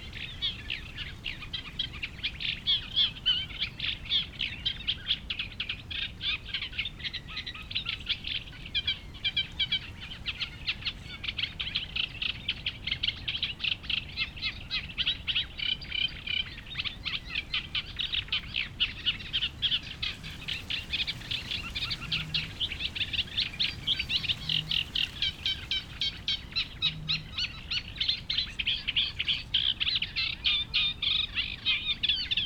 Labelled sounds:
Eurasian Reed Warbler (Acrocephalus scirpaceus)
- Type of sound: song